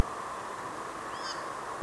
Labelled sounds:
Fieldfare (Turdus pilaris)
- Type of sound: flight call
- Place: Maarn, Utrechtse Heuvelrug, Utrecht, Netherlands
- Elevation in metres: 10
- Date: 2017-12-18 21:00